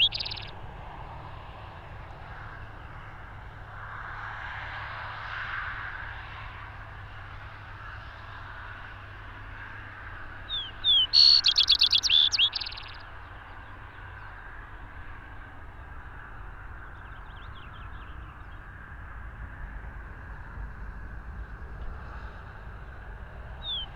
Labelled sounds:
Vesper Sparrow (Pooecetes gramineus)